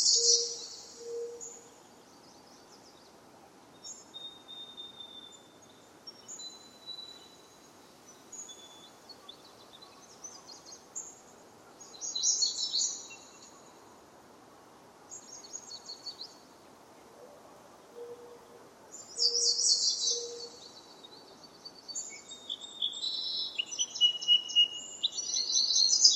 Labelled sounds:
American Yellow Warbler (Setophaga aestiva)